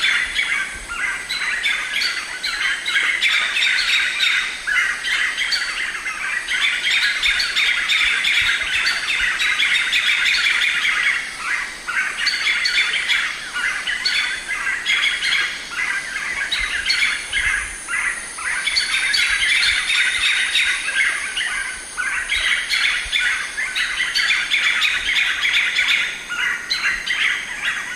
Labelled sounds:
White-fronted Nunbird (Monasa morphoeus)
- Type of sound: song